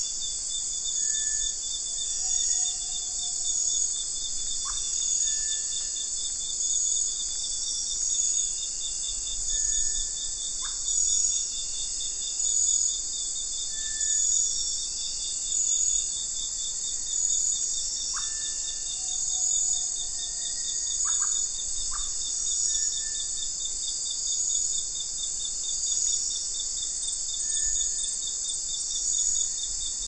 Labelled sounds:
Cinereous Tinamou (Crypturellus cinereus)
- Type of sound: song